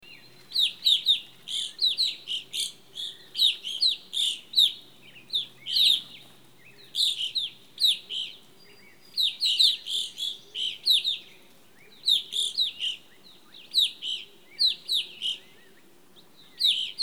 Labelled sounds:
Evening Grosbeak (Hesperiphona vespertina)
- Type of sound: call, song
- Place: Bellingham, Whatcom County, Washington, United States
- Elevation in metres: 220
- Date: 2019-05-22 05:00
- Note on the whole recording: Found at Agata pond Preserve near feeders. Recorded at 96000K x 24bit on Zoom H4N. reduced to MP3 320K. Total of approximately 12 evening grosbeaks seen. The recording is about 6 vocalizing